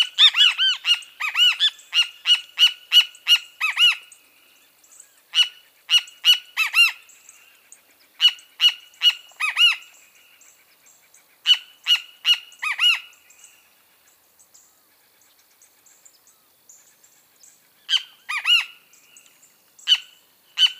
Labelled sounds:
Great Kiskadee (Pitangus sulphuratus)
- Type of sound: call